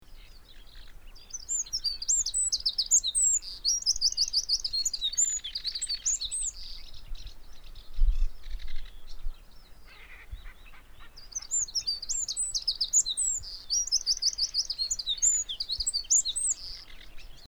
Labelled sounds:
Eurasian Wren (Troglodytes troglodytes)
- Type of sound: song
- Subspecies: fridariensis
- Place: Fair Isle, Shetland Islands, Scotland, United Kingdom
- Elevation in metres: 20
- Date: 2022-05-15 06:00
- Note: Song from bird in Observatory garden